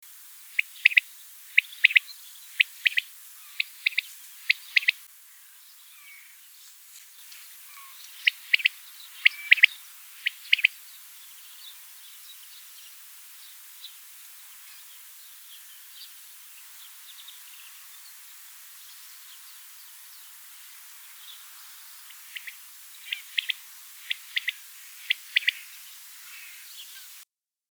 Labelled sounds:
Common Quail (Coturnix coturnix)
- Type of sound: song
- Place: Kiesgrube Thaining, near Thaining, Landsberg am Lech . Oberbayern, Bayern, Germany
- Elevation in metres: 700
- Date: 2019-07-13 12:00
- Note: sits in a rape field